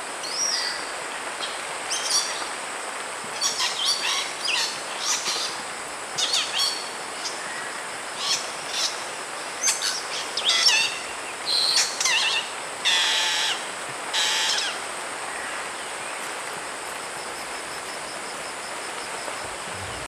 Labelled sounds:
Mindoro Racket-tail (Prioniturus mindorensis)
- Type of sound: call